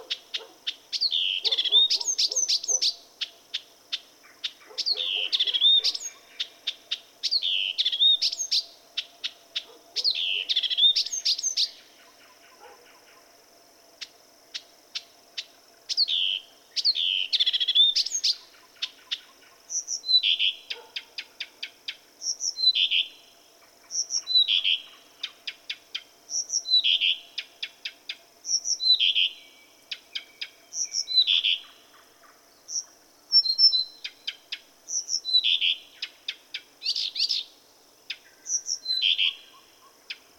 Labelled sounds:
Blyth's Reed Warbler (Acrocephalus dumetorum)